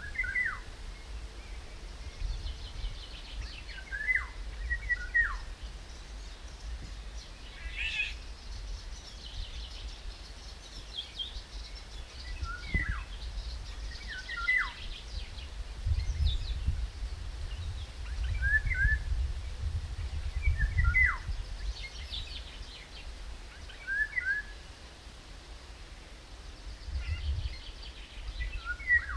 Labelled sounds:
Eurasian Golden Oriole (Oriolus oriolus)
- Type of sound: song